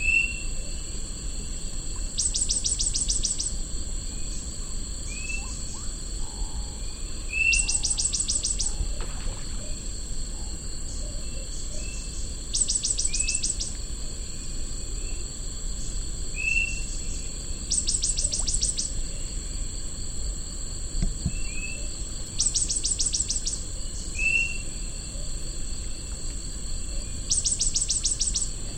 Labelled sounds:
Black-chested Sparrow (Peucaea humeralis)
- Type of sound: song